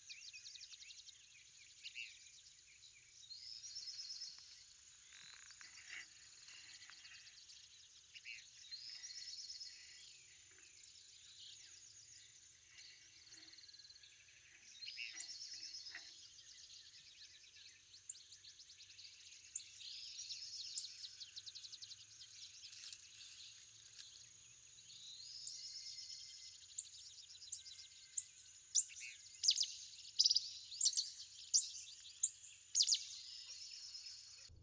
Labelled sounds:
Botteri's Sparrow (Peucaea botterii)